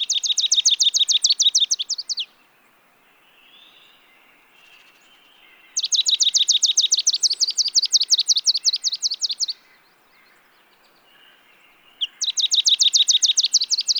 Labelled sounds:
American Goldfinch (Spinus tristis)